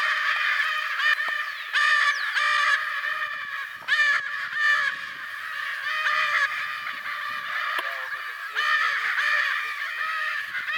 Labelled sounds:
Lear's Macaw (Anodorhynchus leari)
- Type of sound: call